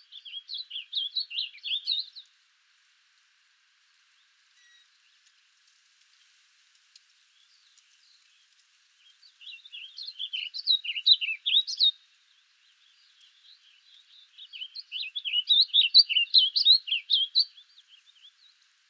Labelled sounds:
Warbling Vireo (Vireo gilvus)
- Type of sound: song